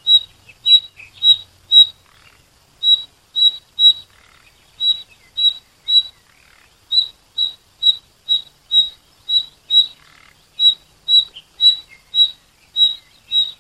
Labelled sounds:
Common Nightingale (Luscinia megarhynchos)
- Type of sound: call